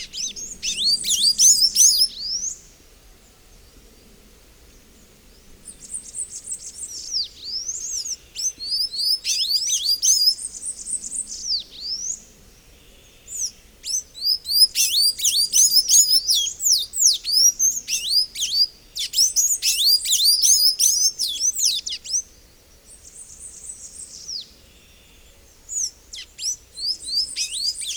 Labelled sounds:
Sayaca Tanager (Thraupis sayaca)
- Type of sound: song